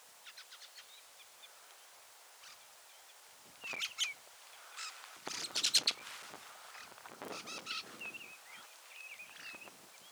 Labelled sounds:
Ring Ouzel (Turdus torquatus)
- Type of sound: alarm call, flight call
- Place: Arrondissement de Carpentras (near Bédoin), Vaucluse, Provence-Alpes-Côte d'Azur, France
- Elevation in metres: 1800
- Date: 2022-04-18 09:00